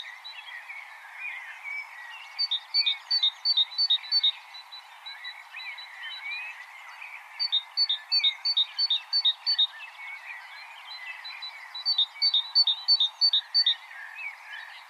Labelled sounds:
Great Tit (Parus major)
- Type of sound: song